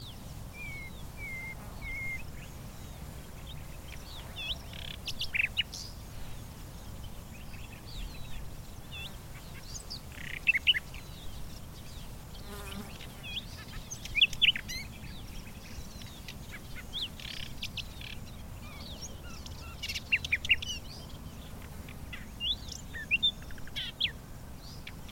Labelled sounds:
Common Nightingale (Luscinia megarhynchos)
- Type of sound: song
- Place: Yamoussoukro, Lacs, Ivory Coast
- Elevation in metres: 260
- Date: 2015-01-30 07:00
- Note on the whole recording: In a bush; bird briefly seen. Obviously abundant in this area